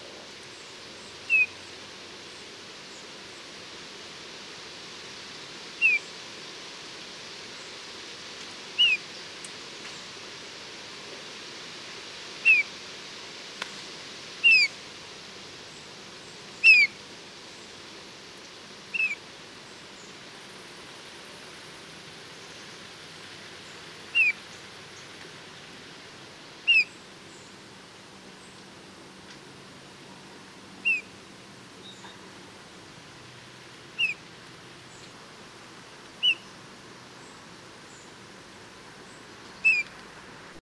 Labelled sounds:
Eurasian Bullfinch (Pyrrhula pyrrhula)
- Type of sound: call